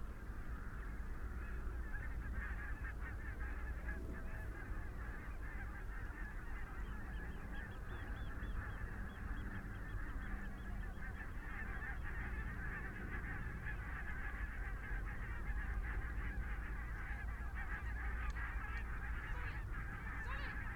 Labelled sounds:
Pink-footed Goose (Anser brachyrhynchus)